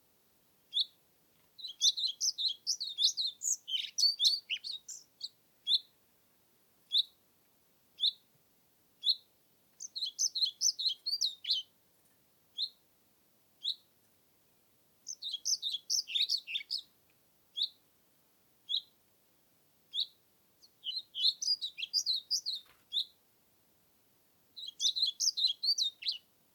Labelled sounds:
European Pied Flycatcher (Ficedula hypoleuca)
- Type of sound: song